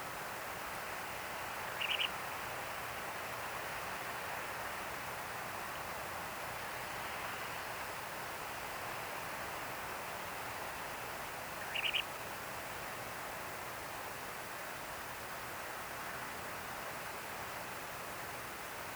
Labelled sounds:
Kentish Plover (Charadrius alexandrinus)
- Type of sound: song